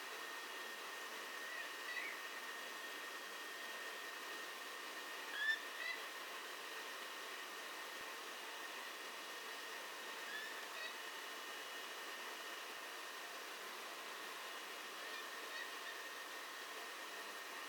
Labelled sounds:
Western Swamphen (Porphyrio porphyrio)
- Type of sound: nocturnal flight call
- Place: Plaça Vila VNG - Catalunya, Spain
- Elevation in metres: 20
- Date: 2021-07-09 01:05